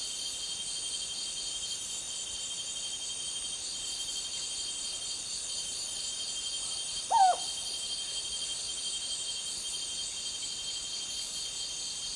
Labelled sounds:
Collared Scops Owl (Otus lettia)